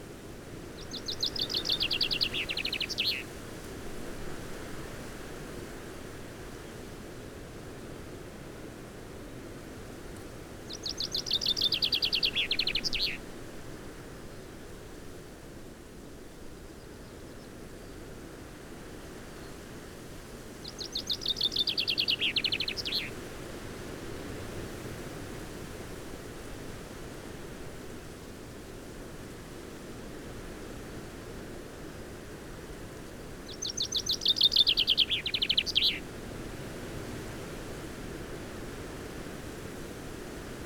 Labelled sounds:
Common Chaffinch (Fringilla coelebs)
- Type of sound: song